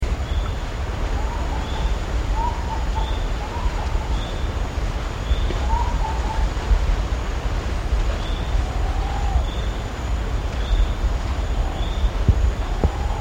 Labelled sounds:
Dusky Pigeon (Patagioenas goodsoni)
- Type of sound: call, song
- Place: Esmeraldas: Mache-Chindul Hills: Estación Biológica Jatun Sacha Bilsa, Ecuador
- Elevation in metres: 550
- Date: 1999-10-20 08:30